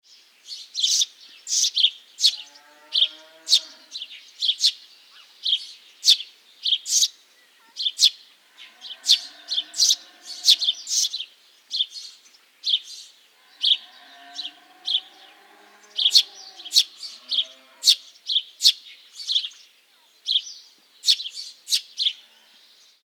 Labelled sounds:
Eurasian Tree Sparrow (Passer montanus)
- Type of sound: call
- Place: Farm Manor House At The End of the World - Biebrza Valley (near Kopytkowo), augustowski, podlaskie, Poland
- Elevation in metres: 110
- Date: 2019-05-19